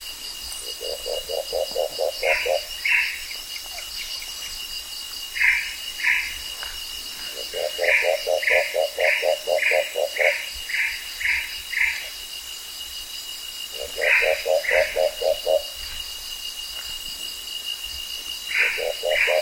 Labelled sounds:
Alor Boobook (Ninox plesseni)
- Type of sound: song
- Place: Pantar Island, near Bagang, Indonesia
- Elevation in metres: 80
- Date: 2014-10-09 19:30
- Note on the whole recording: Potential future split as Alor Boobook